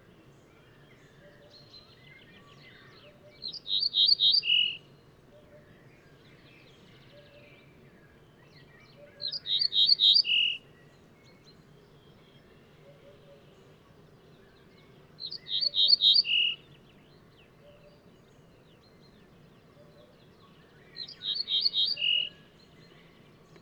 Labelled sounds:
Ortolan Bunting (Emberiza hortulana)
- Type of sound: song